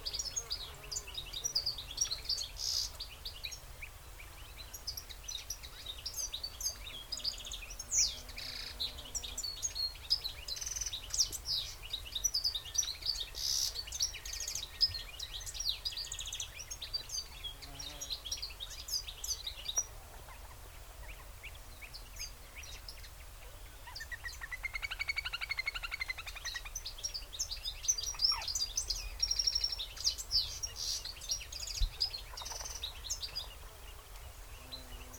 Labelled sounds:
European Goldfinch (Carduelis carduelis)